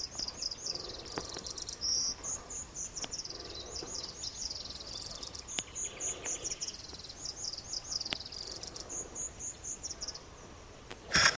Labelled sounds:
Stripe-throated Jery (Neomixis striatigula)
- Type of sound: song